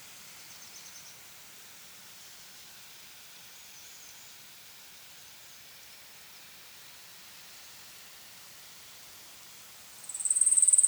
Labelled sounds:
Blackpoll Warbler (Setophaga striata)
- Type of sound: song